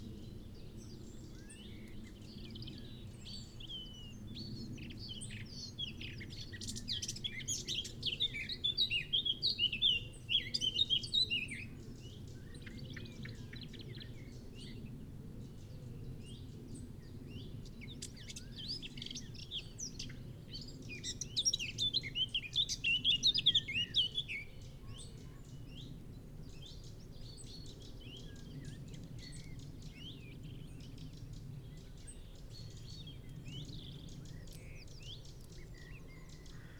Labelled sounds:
Eurasian Blackcap (Sylvia atricapilla)
- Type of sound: song